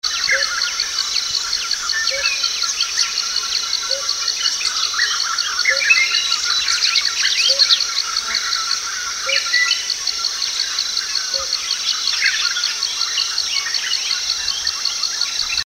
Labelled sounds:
Yellow-billed Barbet (Trachyphonus purpuratus)
- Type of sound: song
- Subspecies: purpuratus
- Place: Road from Nyasoso to Tombel, Cameroon
- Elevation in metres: 1000
- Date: 2012-04-01
- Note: singing from the edge of a forest patch next to the road